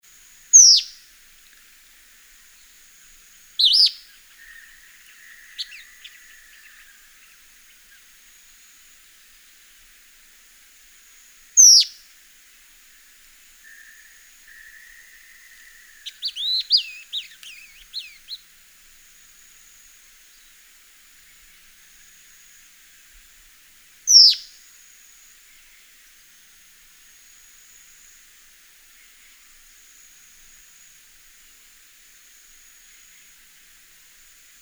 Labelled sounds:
Greenish Elaenia (Myiopagis viridicata)
- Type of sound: canto
- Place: Área 2 - Consultoria Terracal, Guadalupe-PI, Piauí, Brazil
- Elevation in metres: 155
- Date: 2015-03-13 06:35